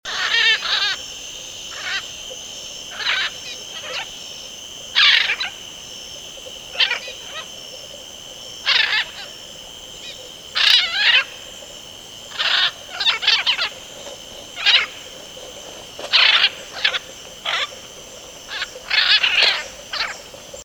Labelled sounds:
Blue-and-yellow Macaw (Ara ararauna)
- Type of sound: call, flight call
- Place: Maloca Comunidad Guacamayo / Araracuara - Caquetá, CO, Colombia
- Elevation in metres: 120
- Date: 2022-02-12 07:00